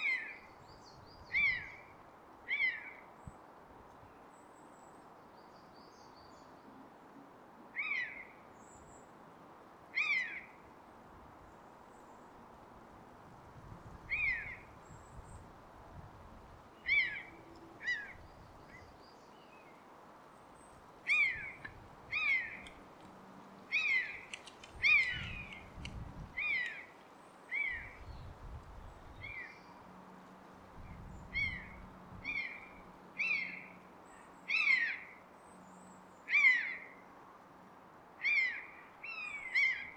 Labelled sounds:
Common Buzzard (Buteo buteo)